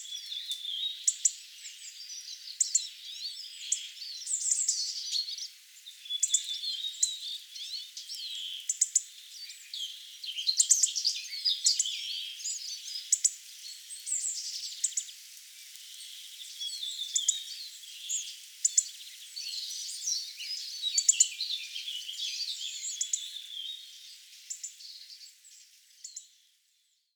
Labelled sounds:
Hawfinch (Coccothraustes coccothraustes)